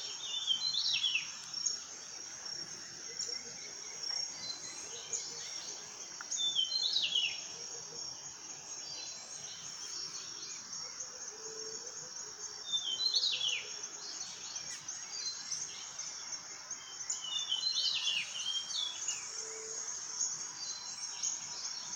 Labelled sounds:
Rufous-breasted Wren (Pheugopedius rutilus)
- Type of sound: song